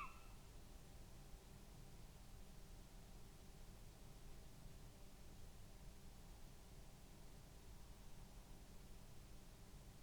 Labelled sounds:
Tawny Owl (Strix aluco)